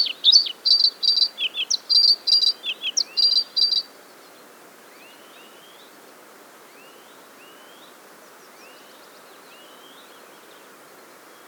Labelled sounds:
Bluethroat (Luscinia svecica)
- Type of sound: song